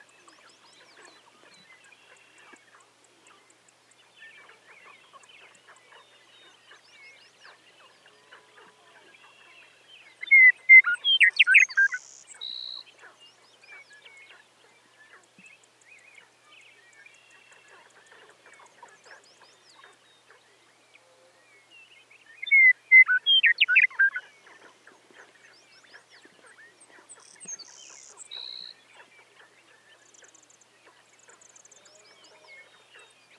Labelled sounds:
Western Meadowlark (Sturnella neglecta)
- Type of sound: song